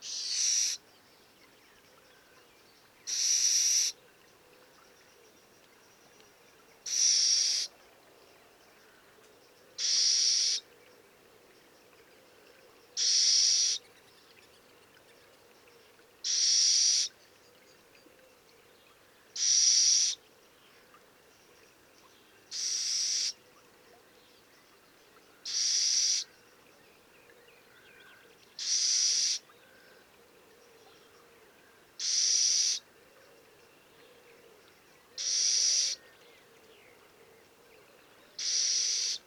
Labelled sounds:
Little Owl (Athene noctua)